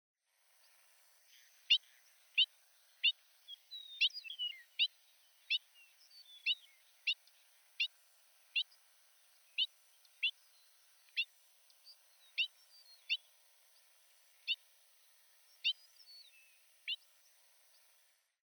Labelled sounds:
Bobolink (Dolichonyx oryzivorus)
- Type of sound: call
- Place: River Lakes Conservation Area near Viera, Brevard Co, Florida, United States
- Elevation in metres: 0
- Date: 2013-09-04 08:44
- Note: The main call I hear from migrants in Florida, often given in flight